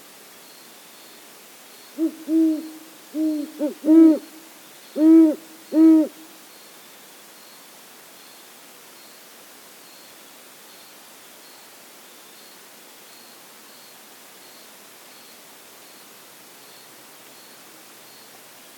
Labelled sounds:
Great Horned Owl (Bubo virginianus)
- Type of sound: song